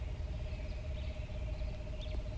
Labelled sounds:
Eastern Screech Owl (Megascops asio)
- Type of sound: call
- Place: Ontario, Holiday Beach Conservation Area, Canada
- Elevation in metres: 180
- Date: 2020-05-05 05:25